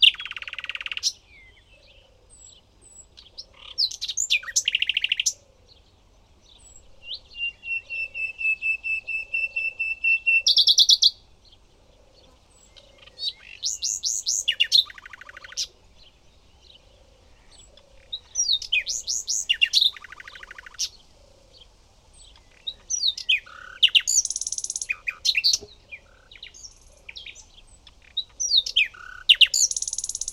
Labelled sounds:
Common Nightingale (Luscinia megarhynchos)
- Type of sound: song